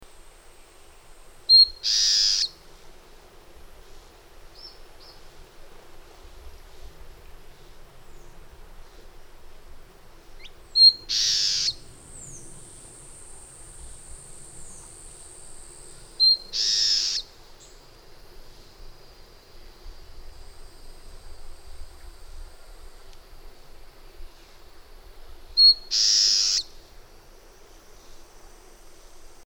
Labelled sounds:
Ochre-rumped Antbird (Drymophila ochropyga)
- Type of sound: song
- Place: São Paulo/SP- APA Capivari Monos, Brazil
- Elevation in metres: 750
- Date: 2016-01-10 08:30